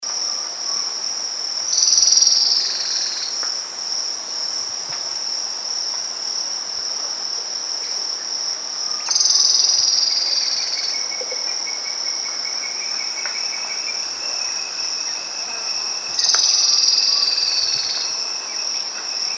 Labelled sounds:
Ornate Stipplethroat (Epinecrophylla ornata)
- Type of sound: call, calls
- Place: Rio Chandless, Parque Estadual Chandless, Manoel Urbano, Acre, Brazil
- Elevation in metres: 180
- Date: 2008-02-26 10:02